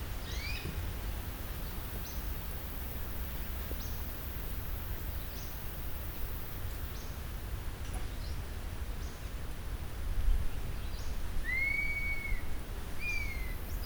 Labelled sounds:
Rufous Mourner (Rhytipterna holerythra)
- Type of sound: song